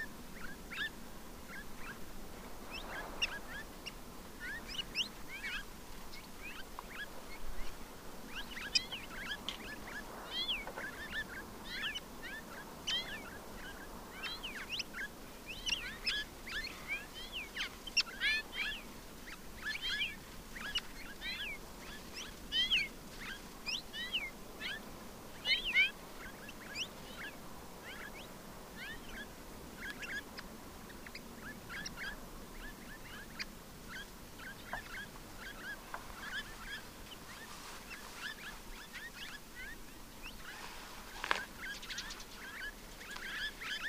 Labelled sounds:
Mongolian Finch (Bucanetes mongolicus)
- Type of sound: call